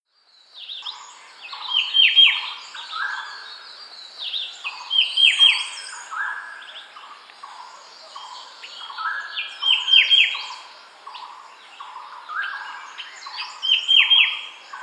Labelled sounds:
Himalayan Shrike-babbler (Pteruthius ripleyi)
- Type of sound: song
- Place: Kathmandu, Shivapuri Reserve, Nepal
- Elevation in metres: 1650
- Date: 2023-03-24 06:27